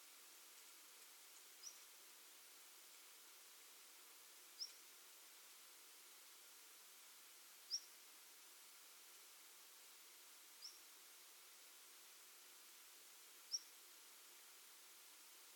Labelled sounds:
Black Redstart (Phoenicurus ochruros)
- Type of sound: nocturnal flight call
- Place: Coulaines, Sarthe, Pays de la Loire, France
- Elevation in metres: 50
- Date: 2021-04-08 04:00